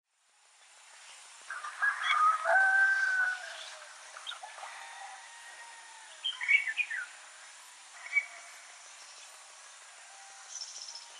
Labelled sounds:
Grey Treepie (Dendrocitta formosae)
- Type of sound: call
- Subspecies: sinica
- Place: Tianzhu Mountain Forest Park, Xiamen, Fujian, China
- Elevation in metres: 60
- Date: 2020-07-31 13:00